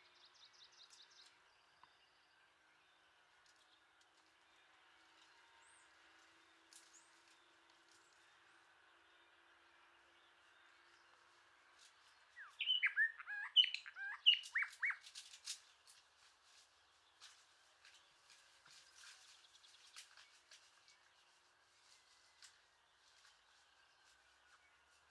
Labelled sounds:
Blue Mockingbird (Melanotis caerulescens)